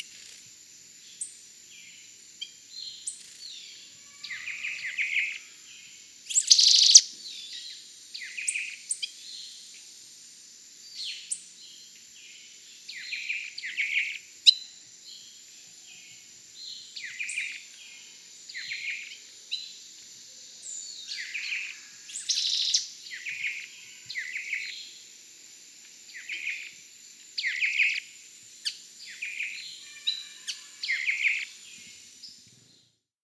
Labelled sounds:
Spot-crowned Euphonia (Euphonia imitans)
- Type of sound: call